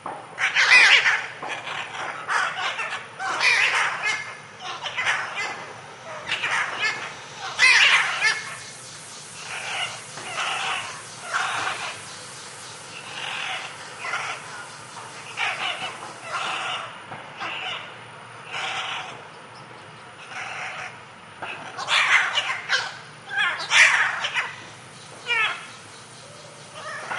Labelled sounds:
Scarlet Macaw (Ara macao)
- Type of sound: conversational gobbling